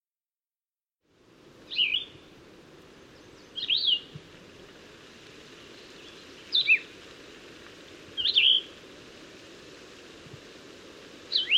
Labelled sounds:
Cassin's Vireo (Vireo cassinii)
- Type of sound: song
- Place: Fraser-Fort George C, Fraser-Fort George, British Columbia, Canada
- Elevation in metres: 750
- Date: 2018-06-01 15:00
- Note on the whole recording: Bird calling from conifer stand in mixed forest